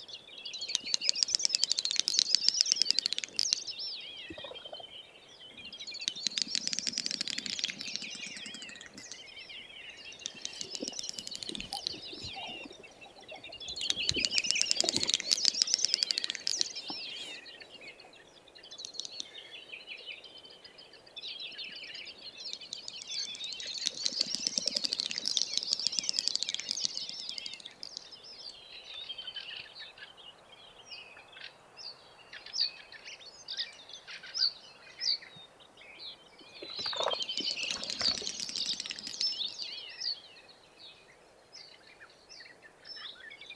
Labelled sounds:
Great Snipe (Gallinago media)
- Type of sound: lekking display male